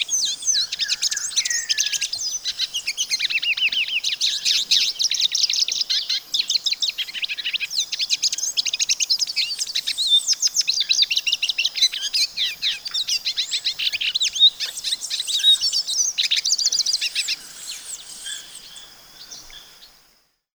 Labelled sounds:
Olivaceous Siskin (Spinus olivaceus)
- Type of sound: song